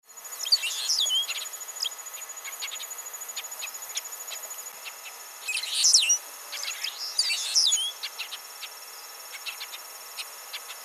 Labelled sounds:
Saffron-cowled Blackbird (Xanthopsar flavus)
- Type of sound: song
- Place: Perdices, Entre Rios, Argentina